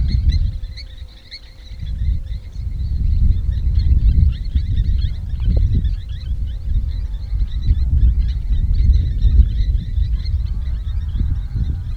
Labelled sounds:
Quailfinch (Ortygospiza atricollis)